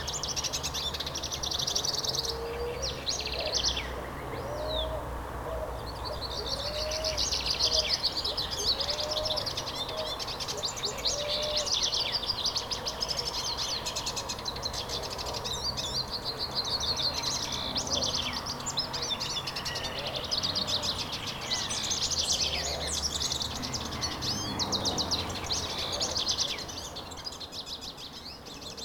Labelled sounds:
Hooded Siskin (Spinus magellanicus)
- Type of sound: song